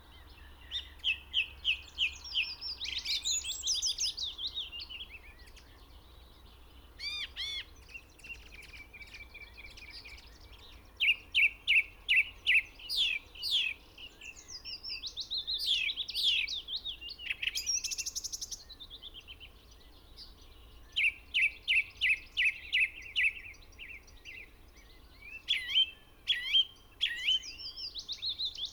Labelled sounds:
Song Thrush (Turdus philomelos)
- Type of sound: song
- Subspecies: clarkei
- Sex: male
- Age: adult
- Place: Ryedale District (near Helperthorpe), North Yorkshire, England, United Kingdom
- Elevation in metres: 80
- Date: 2020-05-14 06:05